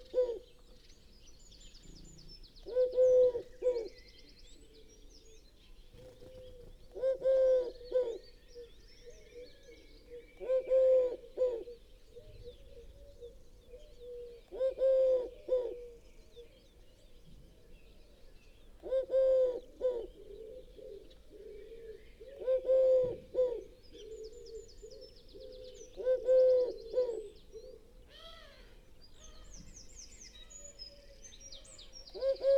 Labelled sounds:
Eurasian Collared Dove (Streptopelia decaocto)
- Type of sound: song